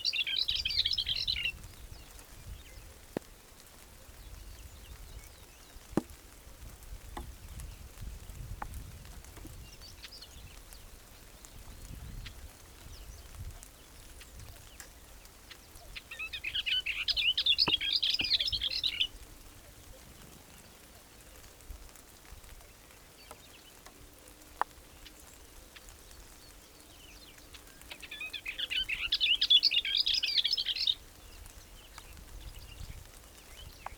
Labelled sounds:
Booted Warbler (Iduna caligata)
- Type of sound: song